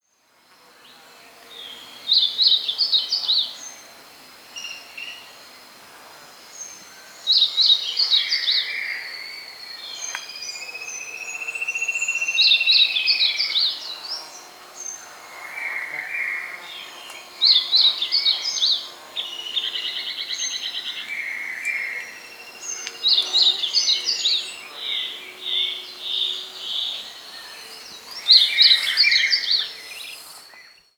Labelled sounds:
Blackish-blue Seedeater (Amaurospiza moesta)
- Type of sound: song
- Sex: male
- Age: adult
- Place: Libertador General San Martín Department, Misiones, Misiones Province, Argentina
- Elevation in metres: 170
- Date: 2020-09-17 10:00
- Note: En borde de selva con takuaras de Ch. ramossissima una pareja de la especie desplazándose en estrato bajo. Reserva Privada Curindy